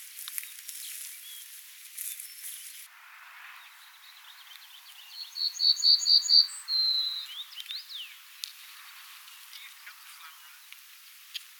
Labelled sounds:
Pine Bunting (Emberiza leucocephalos)
- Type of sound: song